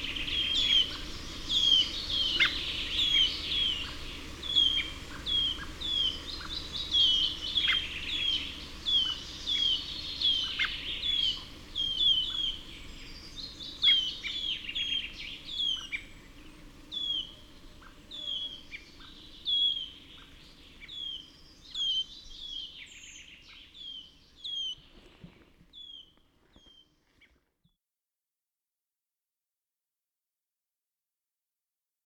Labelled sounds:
Wood Warbler (Phylloscopus sibilatrix)
- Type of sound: alarm call